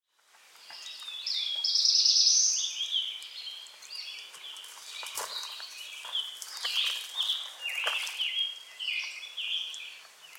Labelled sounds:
Cerulean Warbler (Setophaga cerulea)
- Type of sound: song
- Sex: male
- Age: adult
- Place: Ancram (near Millerton), Columbia County, New York, United States
- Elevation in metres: 500
- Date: 2020-07-14 12:00
- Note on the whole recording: birds high in the trees some noise reduction used